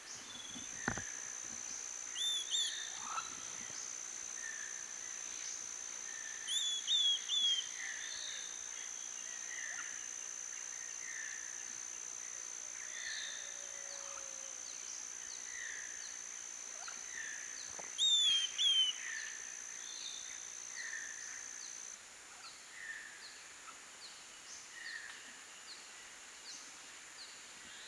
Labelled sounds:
Chestnut-crowned Becard (Pachyramphus castaneus)
- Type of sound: call, subsong
- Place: Extrema, Bolivia
- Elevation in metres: 260
- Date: 2022-09-23 17:34